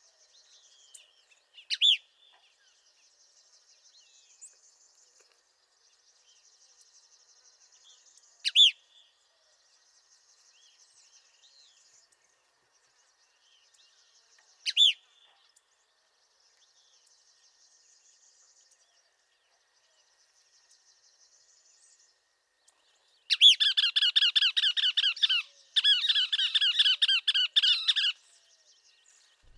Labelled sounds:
Cassin's Kingbird (Tyrannus vociferans)
- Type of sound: call